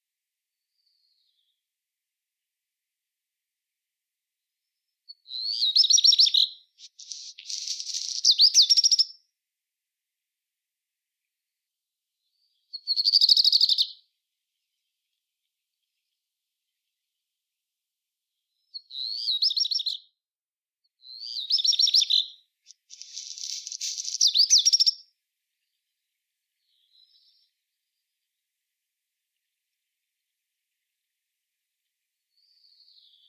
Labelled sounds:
Black Redstart (Phoenicurus ochruros)
- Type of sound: song